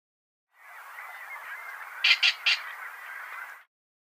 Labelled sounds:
Least Bittern (Ixobrychus exilis)
- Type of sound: call
- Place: Vendel Road, Salton Sea NWR, Brawley, Imperial County, California, United States
- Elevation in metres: -70
- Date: 2013-03-13 12:31